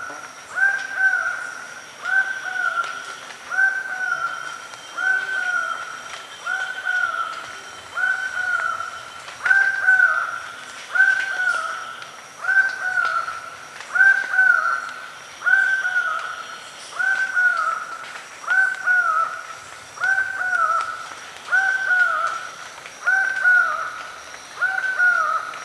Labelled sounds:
Laughing Falcon (Herpetotheres cachinnans)
- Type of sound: song